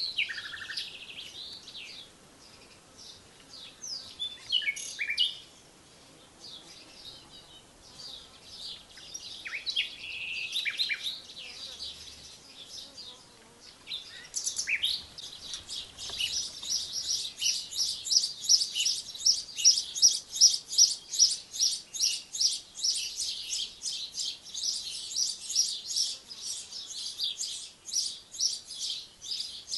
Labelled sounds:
House Sparrow (Passer domesticus)